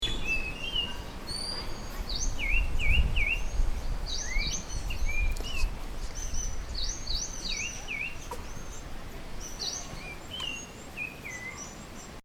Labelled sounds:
Common Iora (Aegithina tiphia)
- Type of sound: song
- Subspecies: humei
- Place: Sinhgad Payatha (near Aatekar Vasti), Pune, Maharashtra, India
- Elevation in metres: 700
- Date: 2014-07-11 10:18